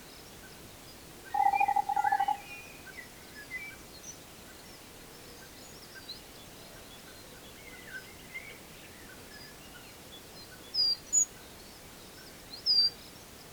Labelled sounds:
Northern Raven (Corvus corax)